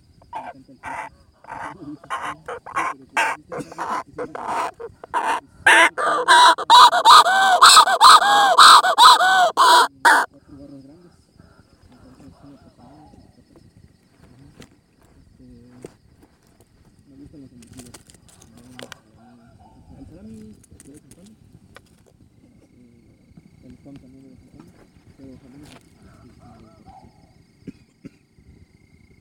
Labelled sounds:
Townsend's Shearwater (Puffinus auricularis)
- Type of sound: call